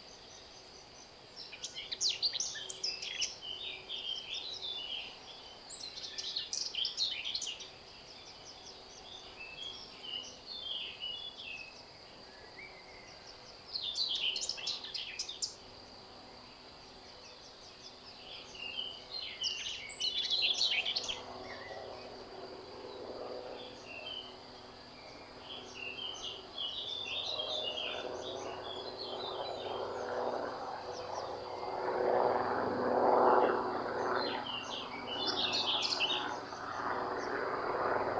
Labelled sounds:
Common Whitethroat (Curruca communis)